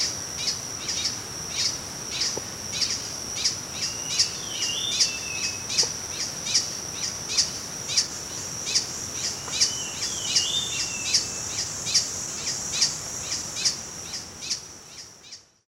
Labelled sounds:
Green Hermit (Phaethornis guy)
- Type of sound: song